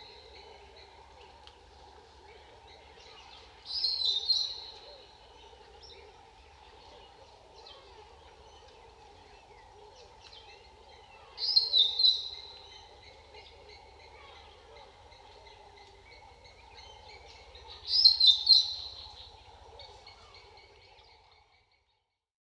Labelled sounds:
Meyer's Parrot (Poicephalus meyeri)
- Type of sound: call